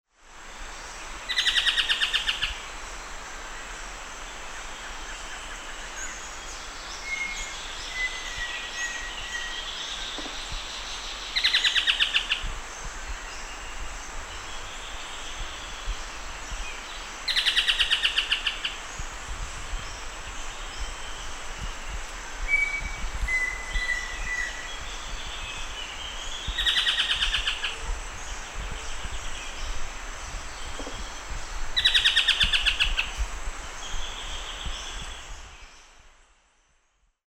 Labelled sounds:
Chiriqui Foliage-gleaner (Automolus exsertus)
- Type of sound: song
- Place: Hotel Villa Lapas, Tárcoles, Puntarenas, Costa Rica
- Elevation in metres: 50
- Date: 2018-07-22 07:05
- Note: Habitat: tall secondary forest with somewhat open understory near river